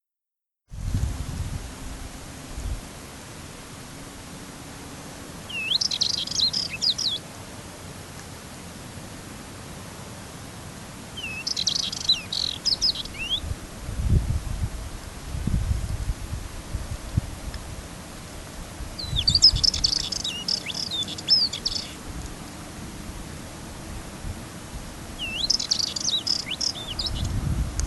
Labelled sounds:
Spectacled Warbler (Curruca conspicillata)
- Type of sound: song
- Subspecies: conspicillata
- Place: Ezor Be'er Sheva, Be'er Sheva, South District, Israel
- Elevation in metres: 420
- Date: 2014-03-11 08:00